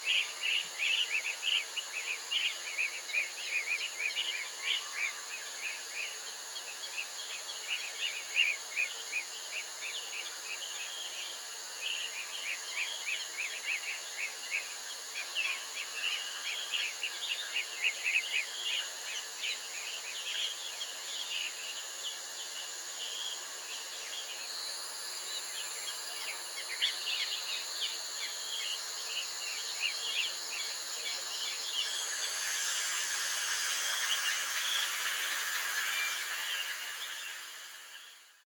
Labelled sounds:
Blue-throated Bee-eater (Merops viridis)
- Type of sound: flight call
- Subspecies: viridis
- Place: Bukit Gombak Park Community Garden (near Singapore), Singapore
- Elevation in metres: 40
- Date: 2024-03-02 18:30